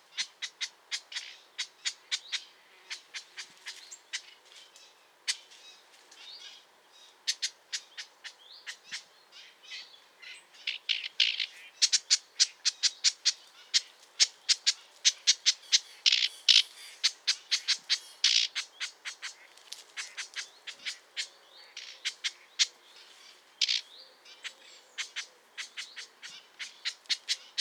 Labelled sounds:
Eurasian Reed Warbler (Acrocephalus scirpaceus)